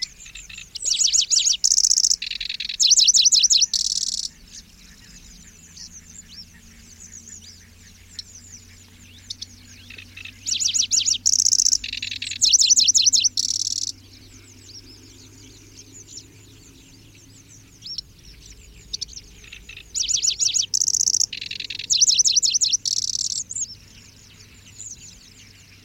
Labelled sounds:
Pallas's Grasshopper Warbler (Helopsaltes certhiola)
- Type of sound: song
- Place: Medamuji, Hulunbeier Shi, Neimenggu Zizhiqu, China
- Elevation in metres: 650
- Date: 1987-07-04 06:30
- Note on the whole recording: Different individual from other one from same locality and date